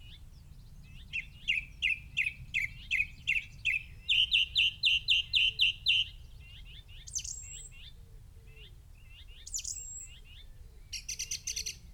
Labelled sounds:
Song Thrush (Turdus philomelos)
- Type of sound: song